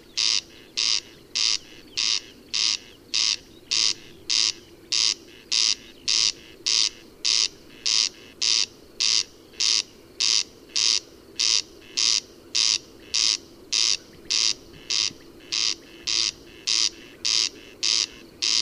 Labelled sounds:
Corn Crake (Crex crex)
- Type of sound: song